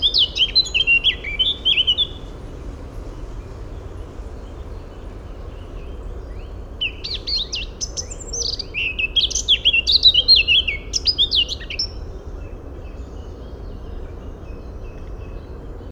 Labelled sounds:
Eurasian Blackcap (Sylvia atricapilla)
- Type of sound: song